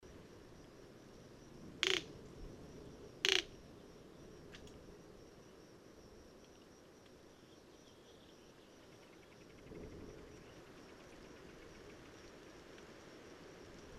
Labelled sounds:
Greater Roadrunner (Geococcyx californianus)
- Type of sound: bill rattle, bill rattle (rapid series)
- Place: Rodeo, Hidalgo County, New Mexico, United States
- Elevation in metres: 1200
- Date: 2014-07-20 07:49
- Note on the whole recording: third recording of this individual; calling from mulberry tree, this recording after a 20-minute recording (divided into 2 for XC), the bird working its way up to near the top, about 12m, before being driven down by Western Kingbirds (starts about 2:20), and reaching the ground around 3:25, then continuing to thrum while working away on the ground